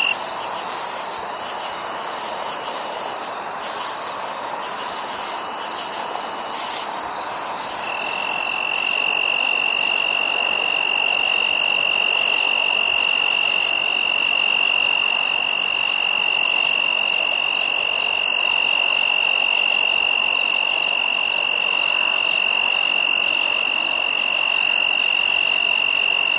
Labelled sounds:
Broad-winged Tree Cricket (Oecanthus latipennis)
- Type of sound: calling song